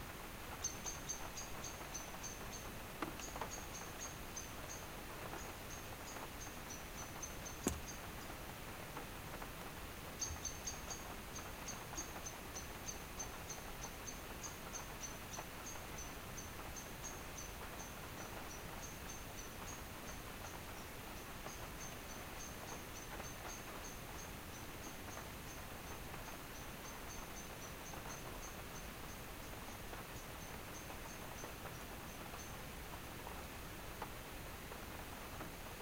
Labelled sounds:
Common Blackbird (Turdus merula)
- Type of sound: call